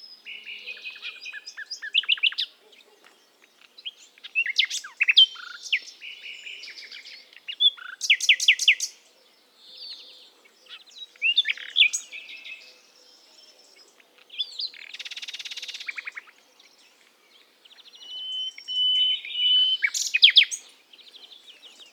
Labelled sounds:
Common Nightingale (Luscinia megarhynchos)
- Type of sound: song